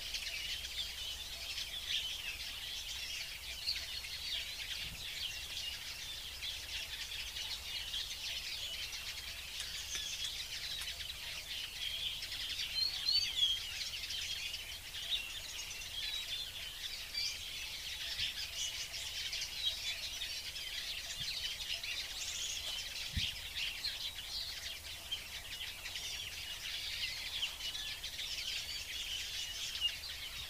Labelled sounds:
Common Linnet (Linaria cannabina)